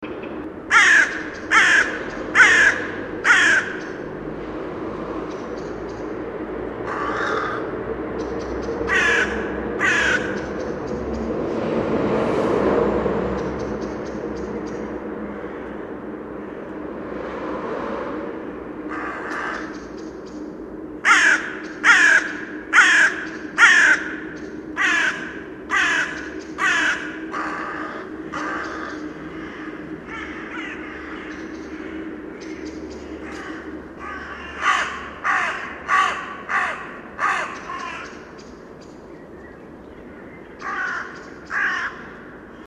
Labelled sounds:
Carrion Crow (Corvus corone)
- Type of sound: call
- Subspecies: corone
- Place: Mannheim, Baden Württemberg, Germany
- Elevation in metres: 97
- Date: 2010-03-05 6:35
- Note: Morning talk in a roosting tree, yet some more variations of calls